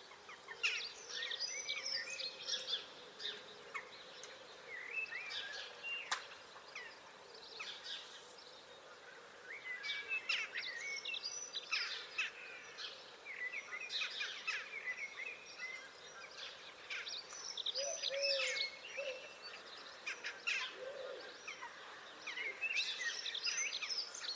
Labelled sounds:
Dunnock (Prunella modularis)
- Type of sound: song